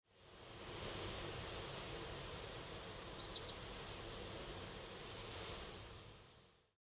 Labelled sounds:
Wood Sandpiper (Tringa glareola)
- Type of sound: call, flight call, nocturnal flight call
- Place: Premià de Mar, Spain
- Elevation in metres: 0
- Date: 2021-04-18 02:00